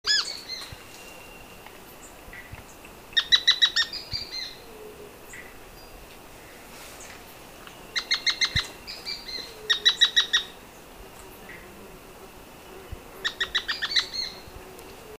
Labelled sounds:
Rusty-headed Spinetail (Synallaxis fuscorufa)
- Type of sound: call
- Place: San Lorenzo ridge, Colombia
- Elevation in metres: 2500
- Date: 2010-04-24